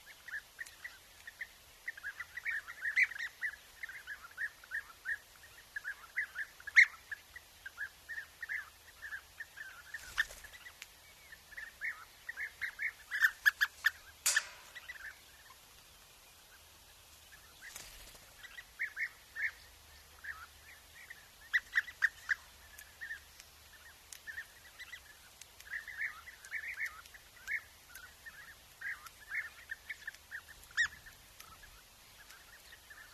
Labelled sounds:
European Bee-eater (Merops apiaster)